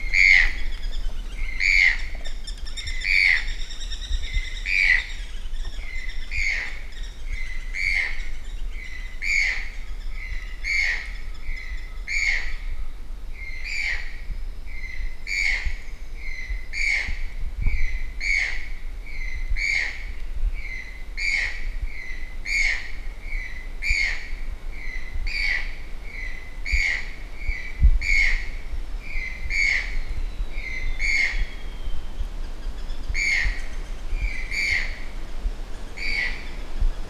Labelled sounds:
Channel-billed Toucan (Ramphastos vitellinus)
- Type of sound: song
- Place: Bandeira, Minas Gerais, Brazil
- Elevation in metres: 400
- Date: 2016-09-19 10:00